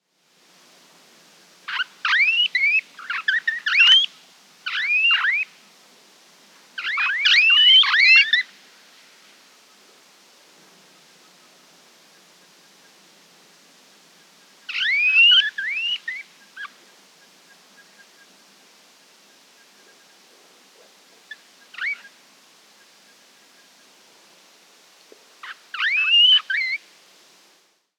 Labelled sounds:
Hooded Robin (Melanodryas cucullata)
- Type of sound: call
- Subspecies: westralensis
- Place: Daggar Hills, Shire of Mount Magnet, Western Australia, Australia
- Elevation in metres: 360
- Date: 2017-08-03 08:00
- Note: Soft calls in response to playback of song